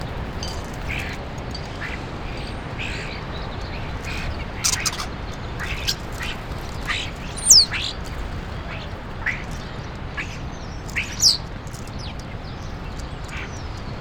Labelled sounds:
Common Starling (Sturnus vulgaris)
- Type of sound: call
- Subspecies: vulgaris
- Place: Ryedale District (near Helperthorpe), North Yorkshire, England, United Kingdom
- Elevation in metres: 80
- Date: 2019-03-15 07:26
- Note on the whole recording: Starling call ... not filtered ... pre-amplified mics in SASS ... background noise